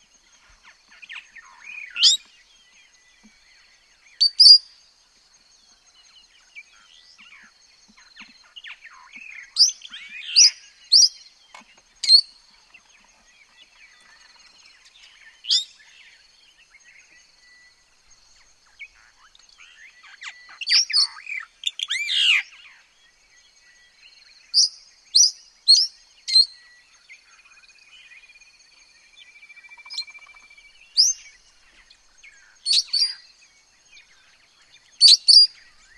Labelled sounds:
Meyer's Parrot (Poicephalus meyeri)
- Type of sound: call